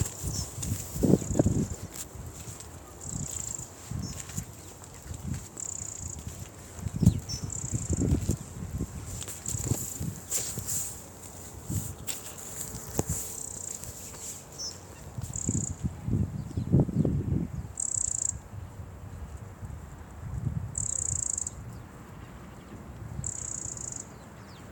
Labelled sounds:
Dunnock (Prunella modularis)
- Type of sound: alarm call, call
- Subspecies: modularis
- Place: Amelung (near Chorzów), Chorzów, Województwo Śląskie, Poland
- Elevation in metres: 280
- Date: 2024-01-30 12:20
- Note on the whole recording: garden near the urban pond